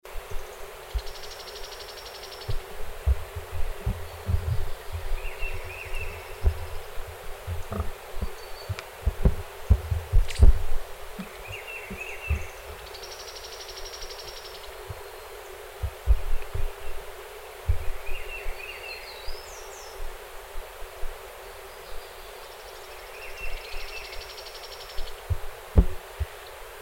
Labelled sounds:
Sharp-billed Treehunter (Heliobletus contaminatus)
- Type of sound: song
- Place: Serra do Mar State Park. Curucutú, Brazil
- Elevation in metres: 800
- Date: 2010-10-12 05:30
- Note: FNJV 30321